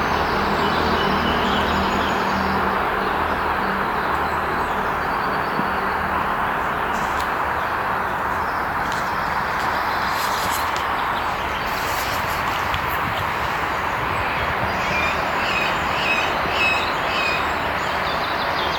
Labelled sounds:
Middle Spotted Woodpecker (Dendrocoptes medius)